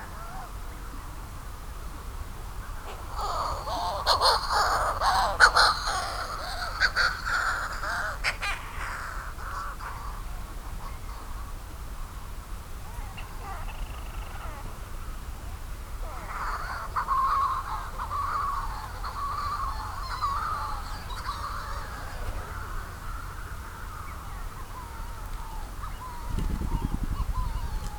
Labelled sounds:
Manx Shearwater (Puffinus puffinus)